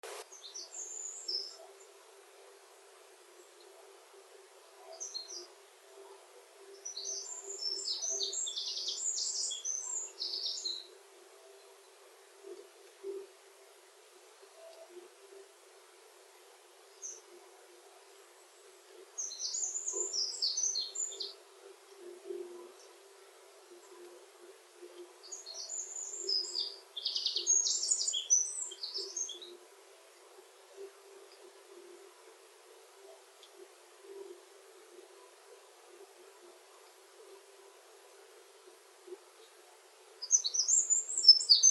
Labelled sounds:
Eurasian Wren (Troglodytes troglodytes)
- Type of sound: song
- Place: Augsburg, Siebenbrunn-Süd north, Germany
- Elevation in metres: 500
- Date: 2017-10-15 08:00